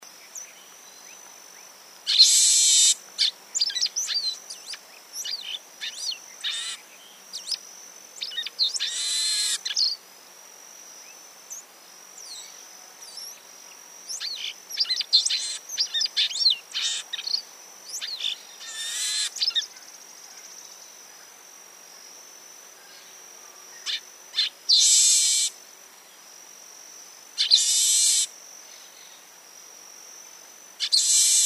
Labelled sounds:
Red-breasted Blackbird (Leistes militaris)
- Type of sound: song
- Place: Zuid-Para, Para, Suriname
- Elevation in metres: 20
- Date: 2017-11-10 07:02